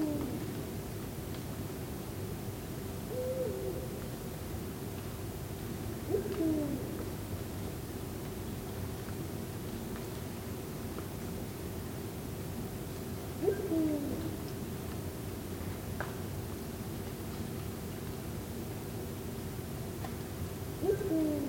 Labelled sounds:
Eurasian Eagle-Owl (Bubo bubo)
- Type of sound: song